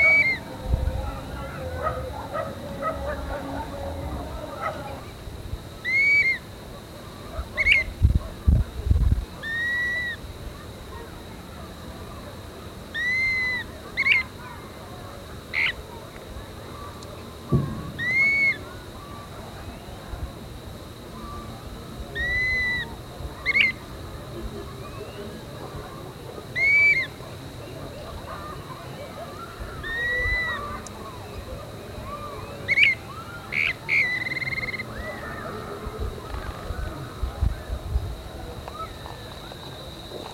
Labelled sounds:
Dusky-capped Flycatcher (Myiarchus tuberculifer)
- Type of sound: dawn song